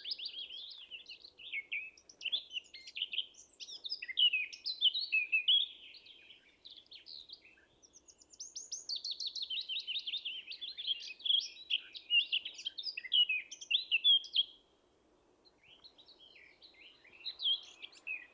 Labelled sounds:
Eurasian Blackcap (Sylvia atricapilla)
- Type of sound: song